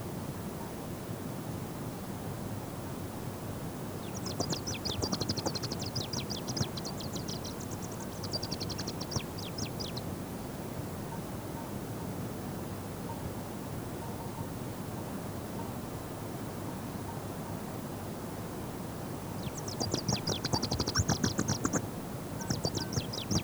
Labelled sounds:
Bright-rumped Yellow Finch (Sicalis uropigyalis)
- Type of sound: song